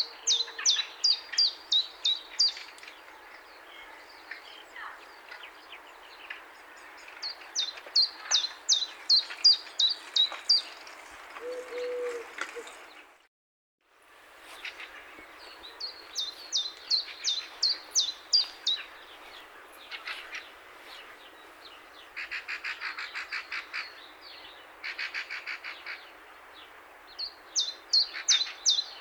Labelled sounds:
Common Chiffchaff (Phylloscopus collybita)
- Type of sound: song